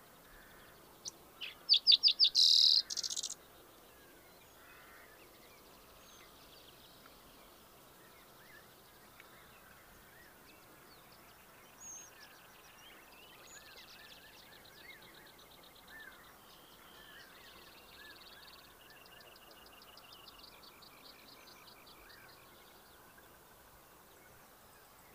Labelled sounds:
Green-tailed Towhee (Pipilo chlorurus)
- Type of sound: song